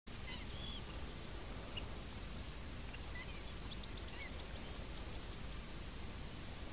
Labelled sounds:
Zitting Cisticola (Cisticola juncidis)
- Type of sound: call, song
- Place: salinas de bonanza, sanlúcar de barrameda, cádiz, andalucía, Spain
- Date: 2016-08-07